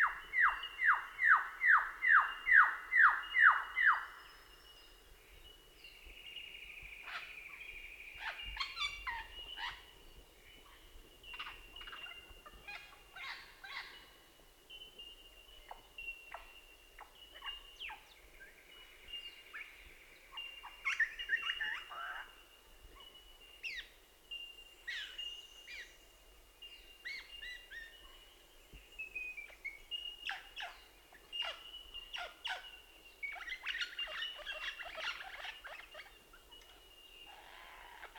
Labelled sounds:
Superb Lyrebird (Menura novaehollandiae)
- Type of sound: song